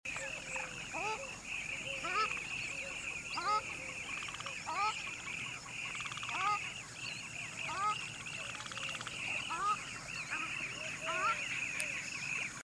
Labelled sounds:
Ruddy Shelduck (Tadorna ferruginea)
- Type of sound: call
- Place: saldi pond amreli gujarat india, India
- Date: 2011-11-07